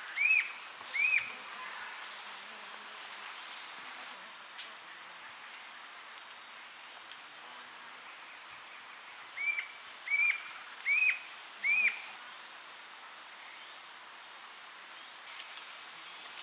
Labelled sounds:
Sclater's Antwren (Myrmotherula sclateri)
- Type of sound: song